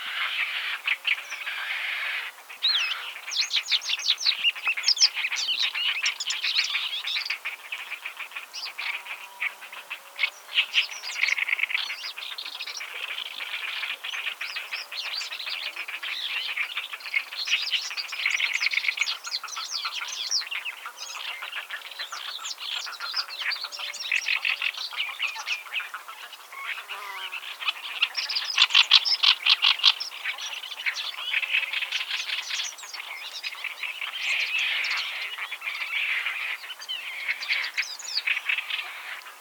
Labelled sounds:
Paddyfield Warbler (Acrocephalus agricola)
- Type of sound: song